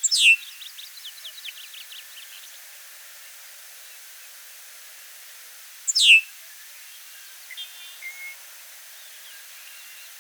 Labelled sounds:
Red-winged Blackbird (Agelaius phoeniceus)
- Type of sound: call